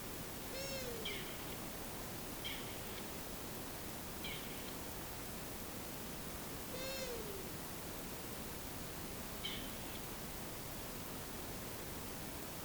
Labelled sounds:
Grey Partridge (Perdix perdix)